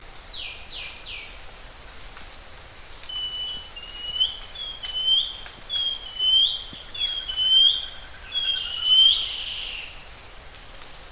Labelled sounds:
Cinereous Mourner (Laniocera hypopyrra)
- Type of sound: song
- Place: Junglaven area, Amazonas, Venezuela
- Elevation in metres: 100
- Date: 1993-11-01
- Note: ID certainty 100%. (Archiv. tape 5 side B track 69 seq. A)